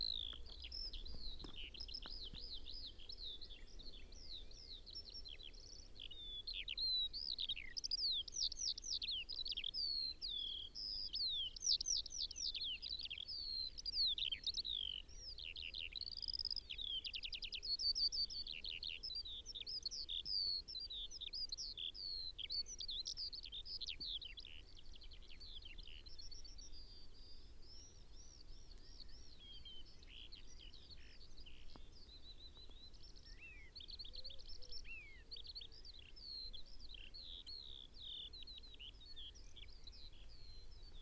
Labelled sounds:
Eurasian Skylark (Alauda arvensis)
- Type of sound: song
- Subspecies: arvensis
- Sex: male
- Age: adult
- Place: Ryedale District (near Helperthorpe), North Yorkshire, England, United Kingdom
- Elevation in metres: 80
- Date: 2020-06-17 07:25
- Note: Skylark song ... dpa 4060s in parabolic to MixPre3 ... not edited ... background noise ... moisture falling from trees